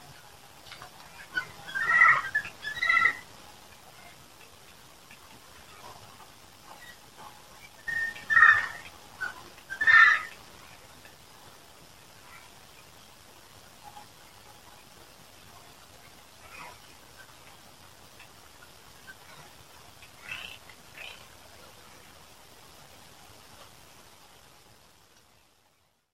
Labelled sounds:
Eurasian Jay (Garrulus glandarius)